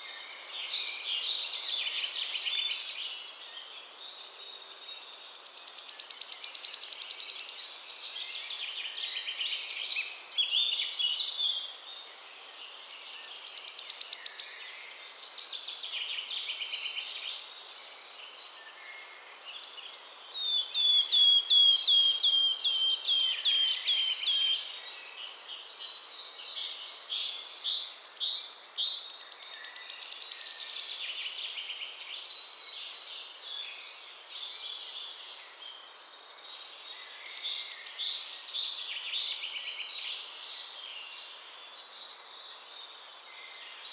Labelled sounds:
Wood Warbler (Phylloscopus sibilatrix)